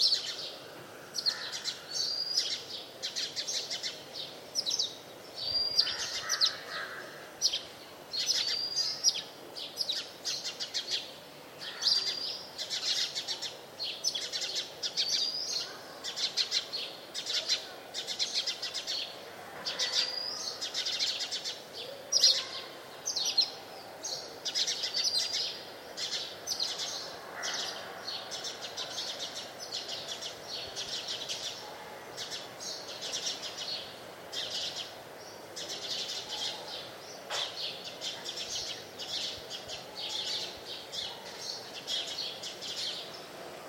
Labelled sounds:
House Sparrow (Passer domesticus)
- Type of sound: call